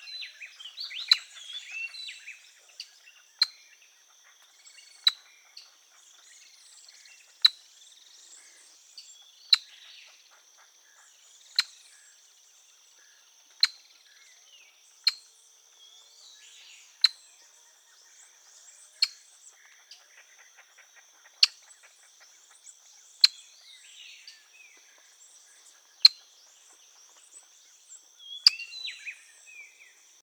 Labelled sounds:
Maranon Crescentchest (Melanopareia maranonica)
- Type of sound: call